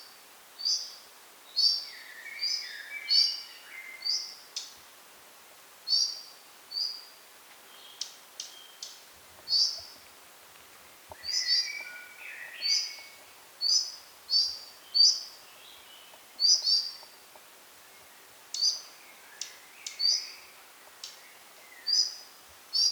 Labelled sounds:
Semicollared Flycatcher (Ficedula semitorquata)